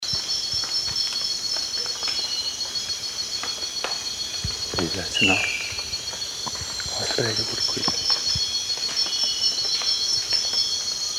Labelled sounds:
Tschudi's Woodcreeper (Xiphorhynchus chunchotambo)
- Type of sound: call
- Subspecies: napensis
- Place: Napo: 'Gareno (Guaponi) Lodge', Ecuador
- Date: 2004-07-13 06:05